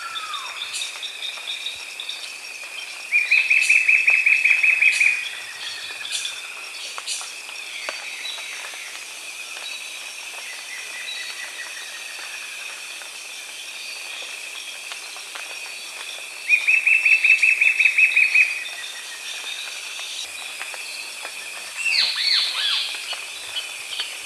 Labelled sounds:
East Amazonian Fire-eye (Pyriglena leuconota)